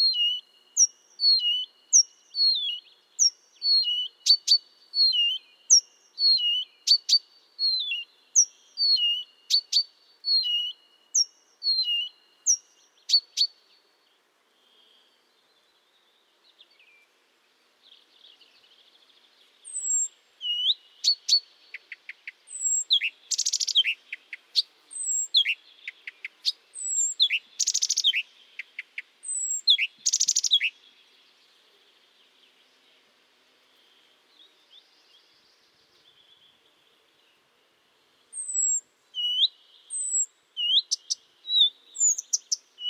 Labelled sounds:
Blyth's Reed Warbler (Acrocephalus dumetorum)
- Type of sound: song